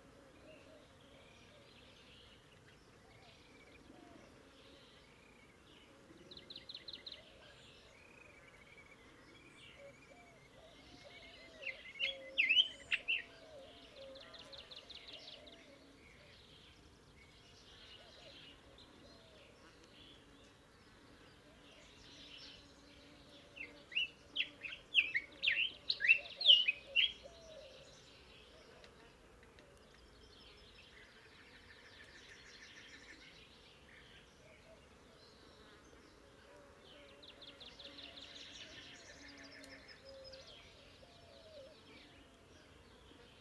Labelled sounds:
Hepatic Tanager (Piranga hepatica)
- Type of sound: song